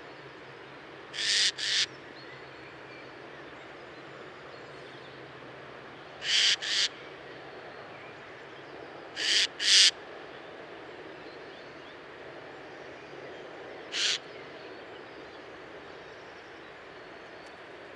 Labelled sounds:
Eurasian Jay (Garrulus glandarius)
- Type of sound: call